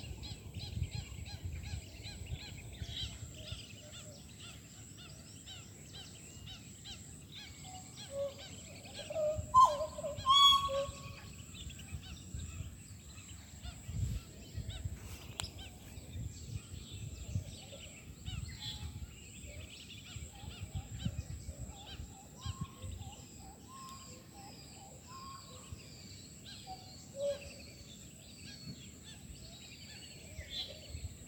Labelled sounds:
Black Butcherbird (Melloria quoyi)
- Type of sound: song